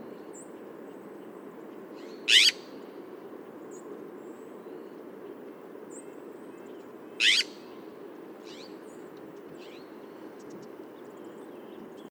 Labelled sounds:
California Scrub Jay (Aphelocoma californica)
- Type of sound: call